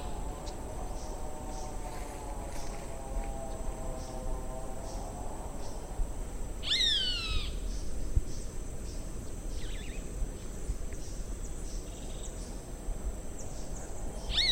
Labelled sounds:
Roadside Hawk (Rupornis magnirostris)